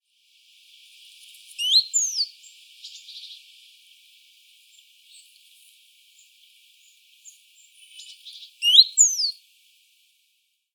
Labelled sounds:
Great Tit (Parus major)
- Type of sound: call
- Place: Heide-Ruesdorf, Dithmarschen, Schleswig-Holstein, Germany
- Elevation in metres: 7
- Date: 2013-01-31 10:40
- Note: In my garden